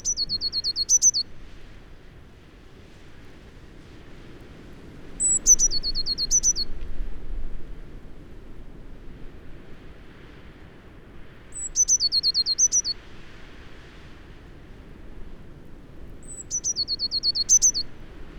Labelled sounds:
Eurasian Blue Tit (Cyanistes caeruleus)
- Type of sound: call